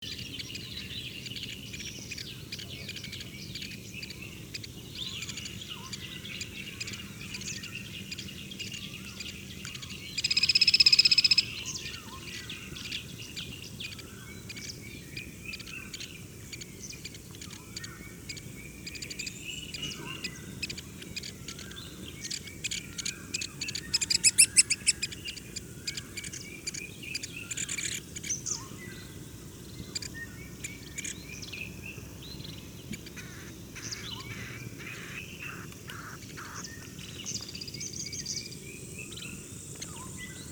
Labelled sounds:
Brown-capped Pygmy Woodpecker (Yungipicus nanus)
- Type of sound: call
- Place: Bondla Wildlife Sanctuary, North Goa, Goa, India
- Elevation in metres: 320
- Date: 2011-05-21 07:10